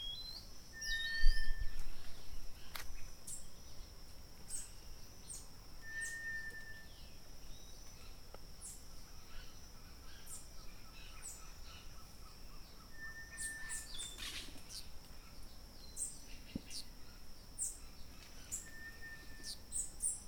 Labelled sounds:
Sunbittern (Eurypyga helias)
- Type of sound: song